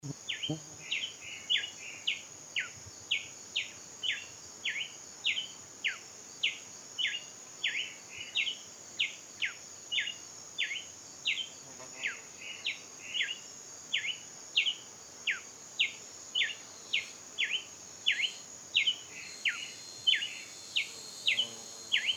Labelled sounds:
Ruby-crowned Tanager (Tachyphonus coronatus)
- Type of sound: song
- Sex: male
- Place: Jardim Melvi, Praia Grande, São Paulo, Brazil
- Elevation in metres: 10
- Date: 2016-12-28 09:30